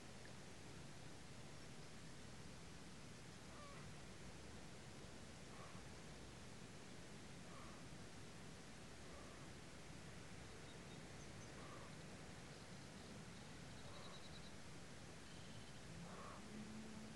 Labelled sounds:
Grey Heron (Ardea cinerea)
- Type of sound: nocturnal flight call
- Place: Ballyvoge, Cork, County Cork, Ireland
- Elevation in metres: 50
- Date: 2022-05-04 02:00